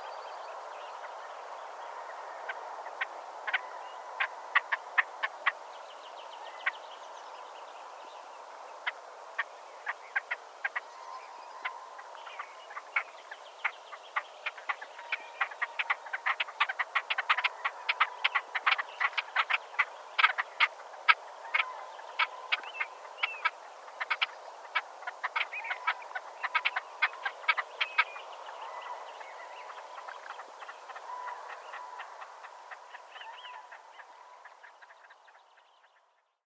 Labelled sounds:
Great Crested Grebe (Podiceps cristatus)
- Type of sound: call